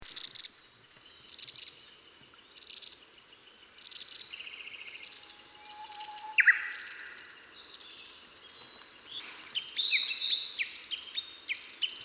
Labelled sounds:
Ashy Minivet (Pericrocotus divaricatus)
- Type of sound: call
- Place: Karuizawa forest, Nagano Prefecture, Japan
- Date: 2015-05-18 7:00